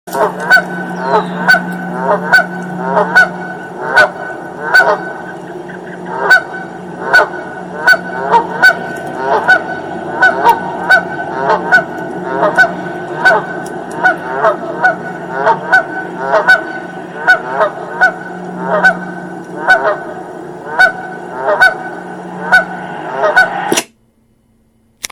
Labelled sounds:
Canada Goose (Branta canadensis)
- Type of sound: duet
- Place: Peter's Creek Berks County PA, United States
- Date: 2009-04-18 15:48
- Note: These birds were annoyed, but so was I. They can really mess up attempts to record other species!